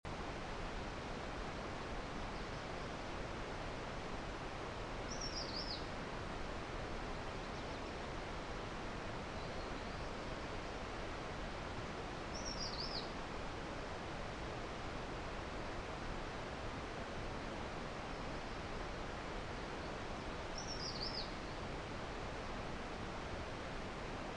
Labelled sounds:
Chestnut-headed Tesia (Cettia castaneocoronata)
- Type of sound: song
- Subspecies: castaneocoronata
- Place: Mianyang Shi, Sichuan Sheng, China
- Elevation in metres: 2250
- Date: 2016-06-01 09:30
- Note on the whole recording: All recordings at this locality were made on a trail to N of point on road that is marked (elevations taken in the field). Same individual as in XC324806